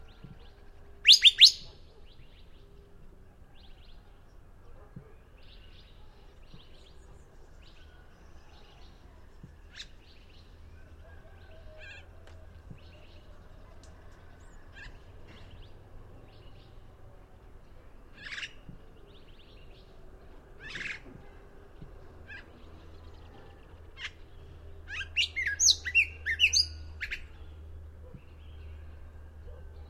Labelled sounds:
Curve-billed Thrasher (Toxostoma curvirostre)
- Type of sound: call, song
- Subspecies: curvirostre
- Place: Oaxaca, San Augustin Etla, terreno de Golf, Mexico
- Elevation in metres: 1700
- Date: 2016-10-30 06:00
- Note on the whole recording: Wildtronics mono amplified DR05 TWO BIRD, ONE CALLING AND SINGING AND ANOTHER ONE COMING IN